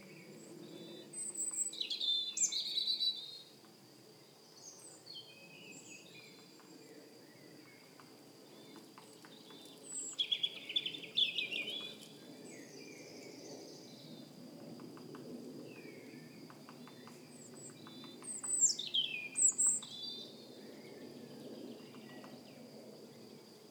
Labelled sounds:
European Robin (Erithacus rubecula)
- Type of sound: song